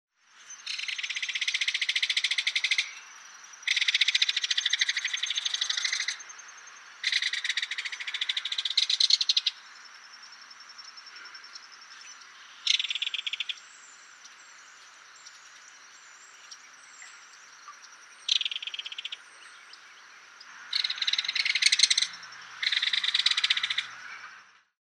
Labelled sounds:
Belted Kingfisher (Megaceryle alcyon)
- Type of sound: call
- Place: Chincoteague National Wildlife Refuge, Accomack County, Virginia, United States
- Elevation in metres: 0
- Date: 2017-10-23 09:00